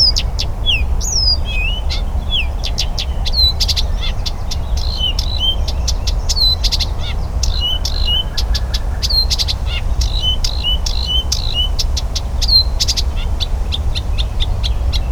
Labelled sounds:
Blyth's Reed Warbler (Acrocephalus dumetorum)
- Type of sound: song